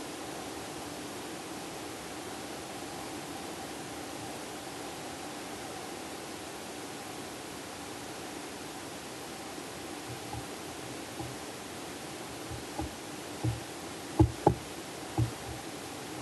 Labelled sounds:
Black Woodpecker (Dryocopus martius)
- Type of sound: drumming